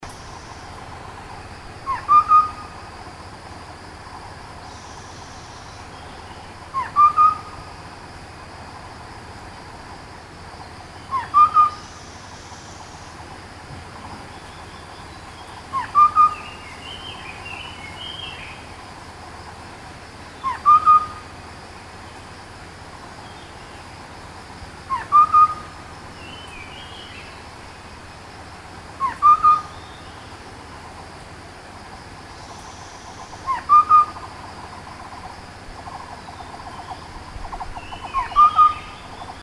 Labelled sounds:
Streak-breasted Scimitar Babbler (Pomatorhinus ruficollis)
- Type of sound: call
- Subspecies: nigrostellatus
- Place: Jianfengling Nature Reserve, Hainan Island, China
- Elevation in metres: 980
- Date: 2011-05-05 08:04